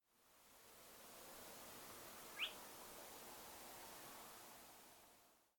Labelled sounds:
Spotted Crake (Porzana porzana)
- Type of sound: call, flight call
- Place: Lunteren, Ede, Gelderland, Netherlands
- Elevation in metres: 10
- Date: 2021-04-01 04:00